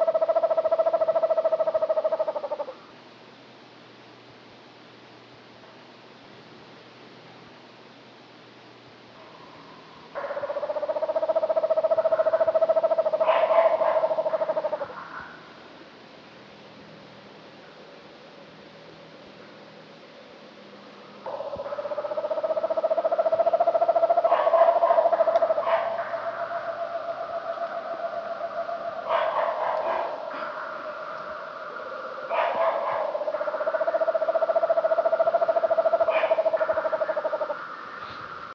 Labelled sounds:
Long-tufted Screech Owl (Megascops sanctaecatarinae)
- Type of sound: song